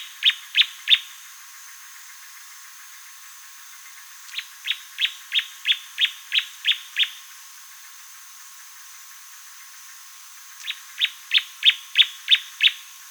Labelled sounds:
Green-backed Camaroptera (Camaroptera brachyura)